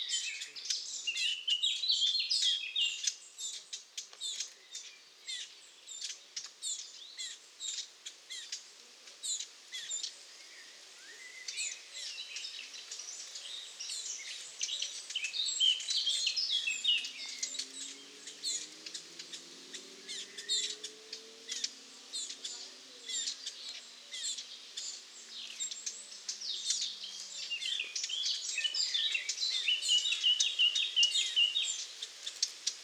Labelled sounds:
Eurasian Blackcap (Sylvia atricapilla)
- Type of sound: "tak and djih", begging call
- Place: Les Bréviaires, Yvelines, Île-de-France, France
- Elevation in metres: 170
- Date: 2020-05-24 06:00